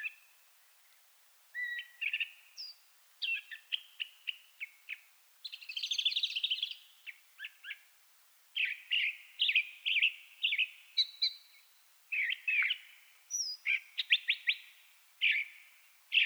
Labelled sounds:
Crissal Thrasher (Toxostoma crissale)
- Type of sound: song